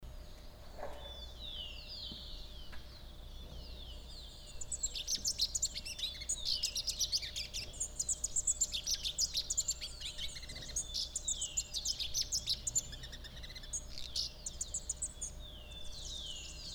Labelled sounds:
Bright-rumped Yellow Finch (Sicalis uropigyalis)
- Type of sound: Song
- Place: Abra Pampa, Jujuy, Argentina
- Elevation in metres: 3500
- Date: 2012-02-13 06:00